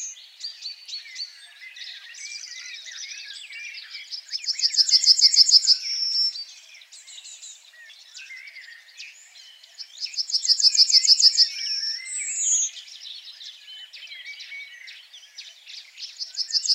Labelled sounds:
Yellowhammer (Emberiza citrinella)
- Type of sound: song